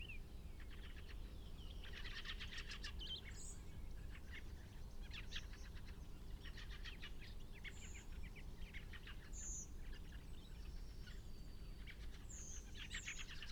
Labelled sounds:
Fieldfare (Turdus pilaris)
- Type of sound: call, flight call
- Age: adult
- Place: Ryedale District, (near Weaverthorpe), North Yorkshire, England, United Kingdom
- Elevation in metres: 110
- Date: 2021-02-22 07:35